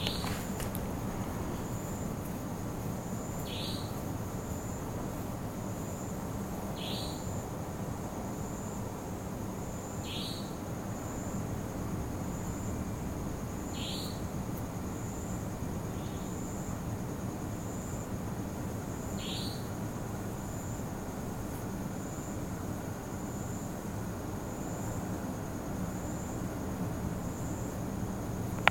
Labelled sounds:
Savanna Nightjar (Caprimulgus affinis)
- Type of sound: call
- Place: Sanur Bali, Indonesia
- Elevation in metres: 2
- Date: 2016-09-06 19:00